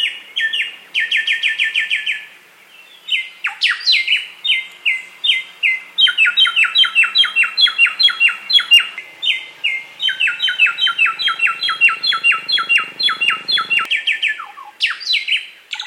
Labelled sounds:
Bare-throated Whistler (Pachycephala nudigula)
- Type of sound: song